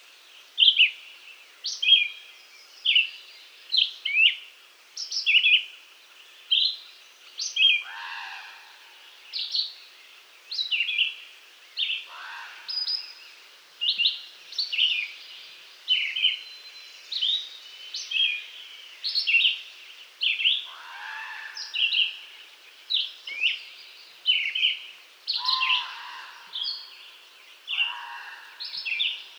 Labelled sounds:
Red-eyed Vireo (Vireo olivaceus)
- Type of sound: song